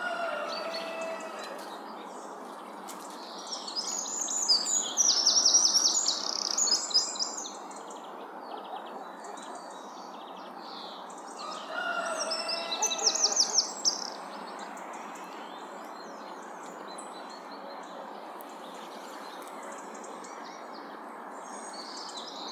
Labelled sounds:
Eurasian Wren (Troglodytes troglodytes)
- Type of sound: song